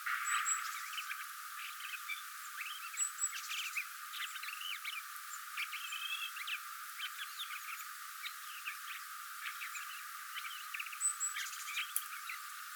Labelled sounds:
Great Tit (Parus major)
- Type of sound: subsong